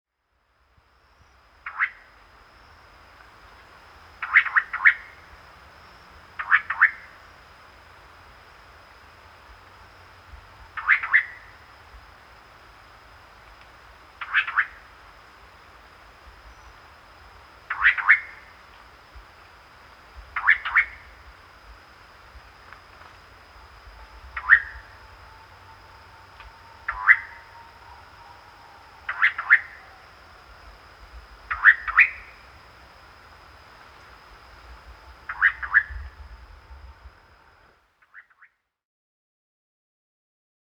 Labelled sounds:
Whiskered Wren (Pheugopedius mystacalis)
- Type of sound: call
- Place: Venezuela Palmichal, Carabobo, Venezuela
- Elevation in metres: 1000